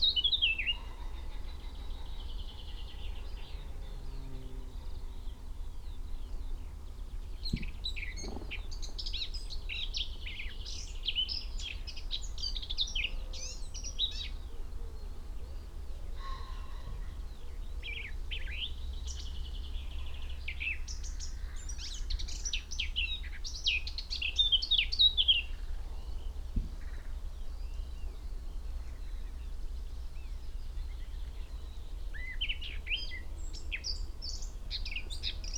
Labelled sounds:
Eurasian Blackcap (Sylvia atricapilla)
- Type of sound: song